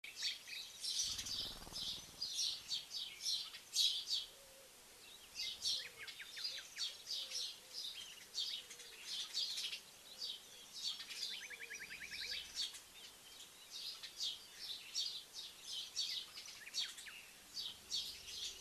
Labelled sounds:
House Sparrow (Passer domesticus)
- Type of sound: alarm call, begging call, call, flight call
- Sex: female, male
- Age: juvenile
- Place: cerca del pantano de la minilla, sevilla, andalucía, Spain
- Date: 2016-06-02
- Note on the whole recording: Parte 14 de 31. Una jornada en una colonia de cría de gorrión común ubicada en el puente que cruza un pequeño arroyo en el campo cerca de una explotación de ganado vacuno. Junto a los gorriones se oyen en segundo plano las especies forestales que comparten este hábitat y también el macho residente de ruiseñor común que vive en la orilla del este arroyo. De vez en cuándo algún depredador hace que todas las aves de la zona prorrumpan en llamadas de alarma. Algún mugido esporádico denota la cercanía de las vacas de esta explotación